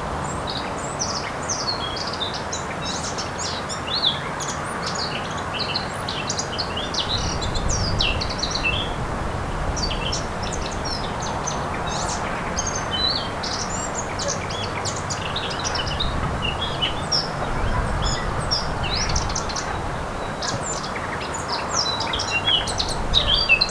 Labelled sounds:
Eurasian Blackcap (Sylvia atricapilla)
- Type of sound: song